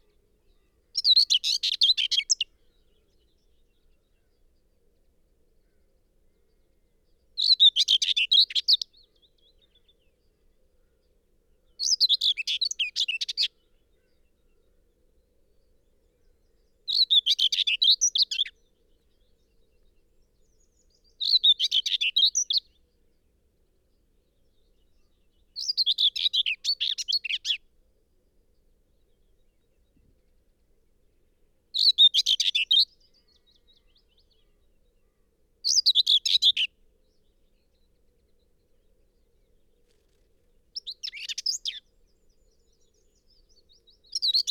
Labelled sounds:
Common Whitethroat (Curruca communis)
- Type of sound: song